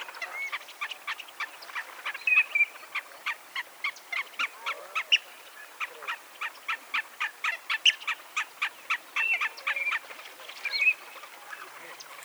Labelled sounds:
Yellow-billed Teal (Anas flavirostris)